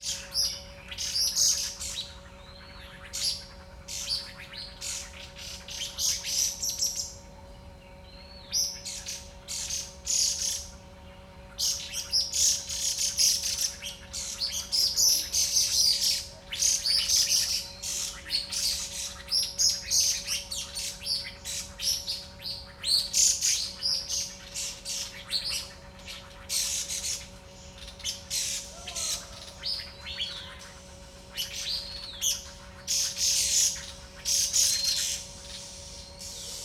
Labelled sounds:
White-browed Laughingthrush (Pterorhinus sannio)
- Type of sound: alarm call
- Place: Zhaomushan Forest Park, Chongqing, Chongqing, China
- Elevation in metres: 300
- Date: 2022-05-29 19:07